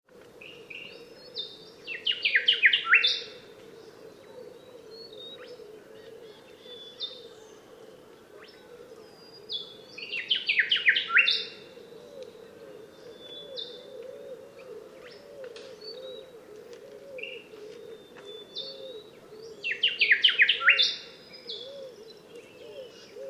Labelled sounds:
Melanesian Whistler (Pachycephala chlorura)
- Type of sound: song
- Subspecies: littayei
- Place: Ouvea, New Caledonia, France
- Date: 2009-06-29